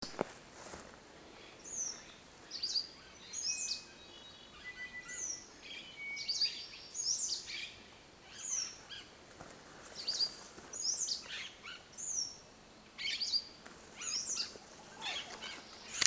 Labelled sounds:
White-naped Brushfinch (Atlapetes albinucha)
- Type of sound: call, song
- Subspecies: fuscipygius
- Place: Parque Nacional La Muralla, Olancho, Honduras
- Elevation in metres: 900
- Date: 2016-07-28 07:00